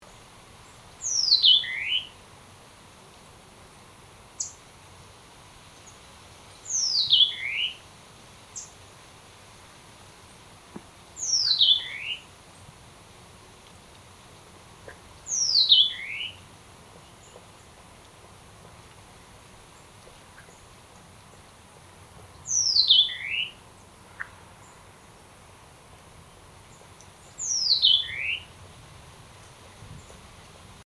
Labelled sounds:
Jamaican Vireo (Vireo modestus)
- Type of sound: song
- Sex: male
- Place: Green Castle Estate House, Robins Bay, Saint Mary Parish, Jamaica
- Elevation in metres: 120
- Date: 2022-01-27 14:00
- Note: About 15m away in rainforest